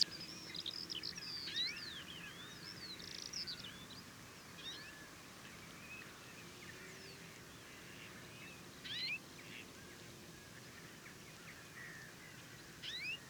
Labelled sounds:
European Greenfinch (Chloris chloris)
- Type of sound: alarm call, call
- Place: National Nature Reserve of the Somme (near Saint-Quentin-en-Tourmont), Somme, Hauts-de-France, France
- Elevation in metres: 10
- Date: 2023-02-04 09:00